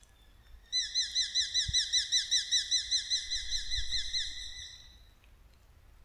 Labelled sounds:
Eurasian Hobby (Falco subbuteo)
- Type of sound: call, flight call
- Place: Neustadt bei Coburg, Oberfranken, Bayern, Germany
- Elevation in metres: 340
- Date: 2021-08-06 15:00